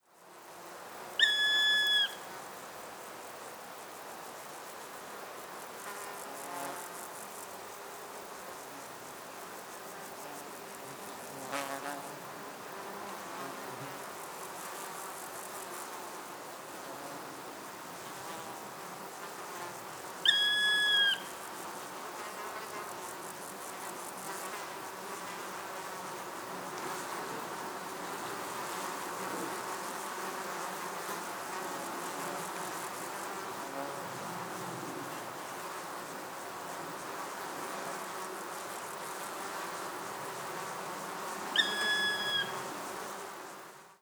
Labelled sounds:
Black Woodpecker (Dryocopus martius)
- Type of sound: call
- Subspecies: martius
- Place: Saint-Julien-en-Beauchêne, Hautes-Alpes, Provence-Alpes-Côte d'Azur, France
- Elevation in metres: 1900
- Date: 2015-07-18 17:00
- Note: High-pass filter (750Hz, 6dB)